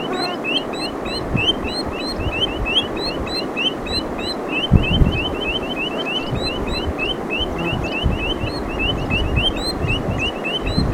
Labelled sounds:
Grey-tailed Tattler (Tringa brevipes)
- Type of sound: alarm call